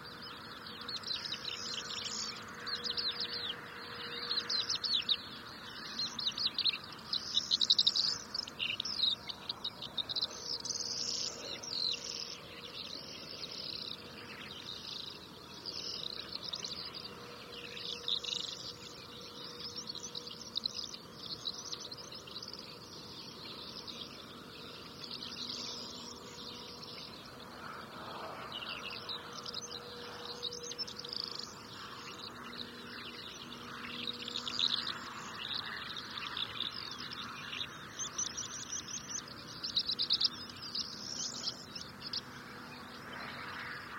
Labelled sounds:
Calandra Lark (Melanocorypha calandra)
- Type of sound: song